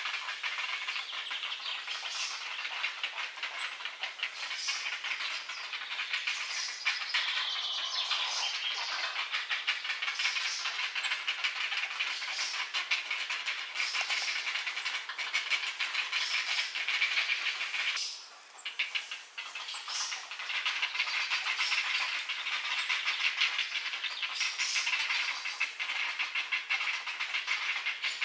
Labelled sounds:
Grey Heron (Ardea cinerea)